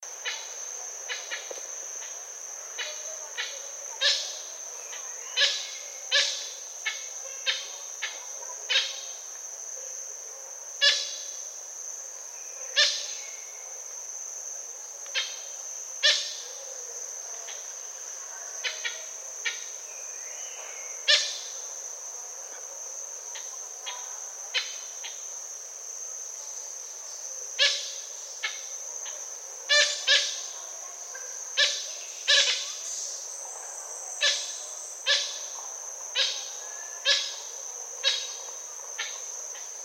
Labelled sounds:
Samar Hornbill (Penelopides samarensis)
- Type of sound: call
- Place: Rajah Sikatuna NP, Bohol, Philippines
- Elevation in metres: 380
- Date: 2016-05-20 08:30